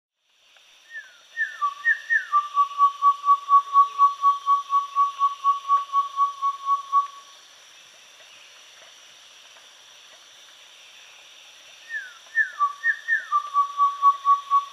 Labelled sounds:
Black-throated Babbler (Stachyris nigricollis)
- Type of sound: song
- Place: Kuala Terenggan area. Taman Negara, Pahang, Malaysia
- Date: 2014-06-03 09:00